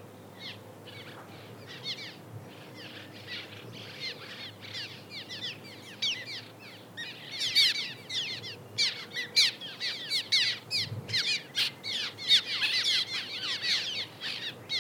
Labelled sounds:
American Cliff Swallow (Petrochelidon pyrrhonota)
- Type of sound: call